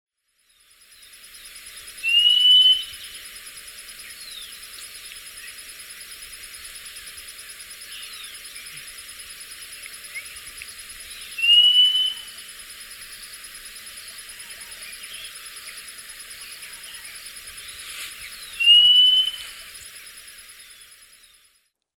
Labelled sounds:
Striped Cuckoo (Tapera naevia)
- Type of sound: song, one-noted song
- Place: Loja: W of San Juan de Pozul, Ecuador
- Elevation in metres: 1500